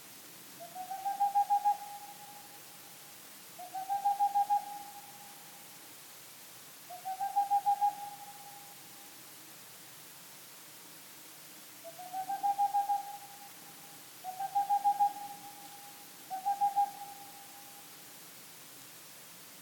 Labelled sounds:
Boreal Owl (Aegolius funereus)
- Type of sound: song